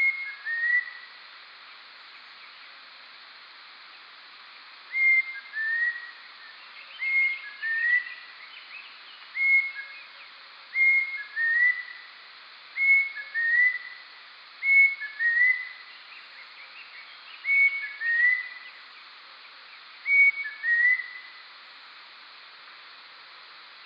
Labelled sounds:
Rusty-breasted Cuckoo (Cacomantis sepulcralis)
- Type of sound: song